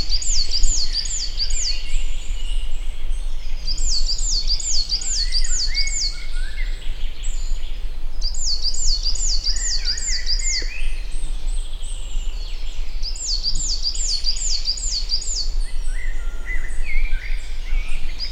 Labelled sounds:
Coal Tit (Periparus ater)
- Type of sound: song